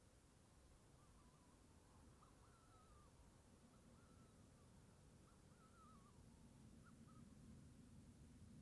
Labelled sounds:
Manx Shearwater (Puffinus puffinus)
- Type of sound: call, nocturnal flight call
- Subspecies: puffinus
- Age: adult
- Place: Kinloch, Isle of Rum, Scotland, United Kingdom
- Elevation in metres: 10
- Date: 2021-04-03 22:07